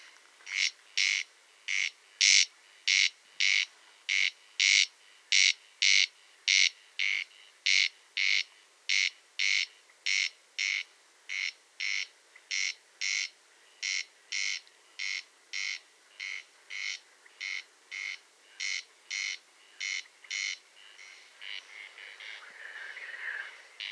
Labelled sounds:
Corn Crake (Crex crex)
- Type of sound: song
- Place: Tiercé, Maine-et-Loire, Pays de la Loire, France
- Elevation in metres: 20
- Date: 2019-05-25 02:00